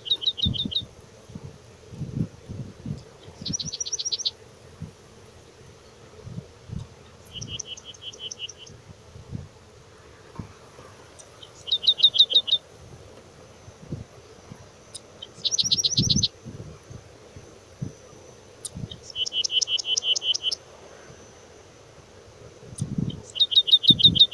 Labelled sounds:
Grass Wren (Cistothorus platensis)
- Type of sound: song